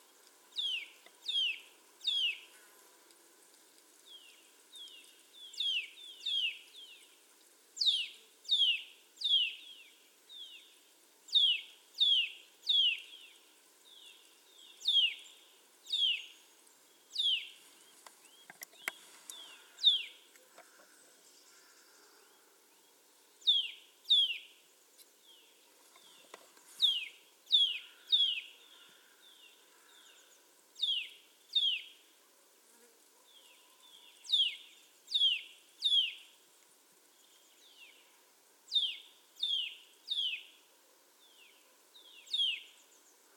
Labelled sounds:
Eurasian Nuthatch (Sitta europaea)
- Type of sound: song
- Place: Eglise (near Hermeray), Yvelines, Île-de-France, France
- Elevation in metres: 140
- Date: 2021-04-06 09:30